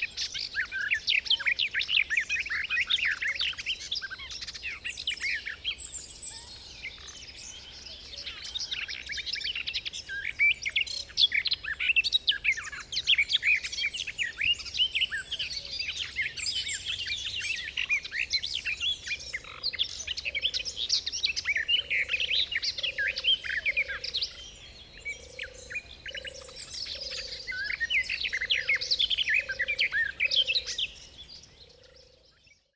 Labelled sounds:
Garden Warbler (Sylvia borin)
- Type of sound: song